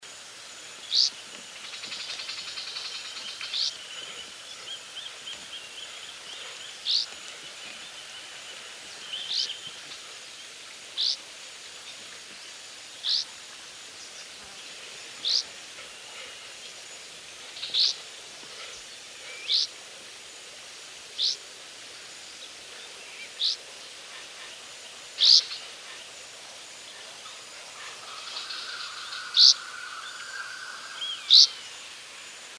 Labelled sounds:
White-winged Swallow (Tachycineta albiventer)
- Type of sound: call
- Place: Barreira do Campo, Rio Araguaia, Santana do Araguaia, Pará, Brazil
- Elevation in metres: 170
- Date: 2004-04-28 9:31
- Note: DCB 470-19h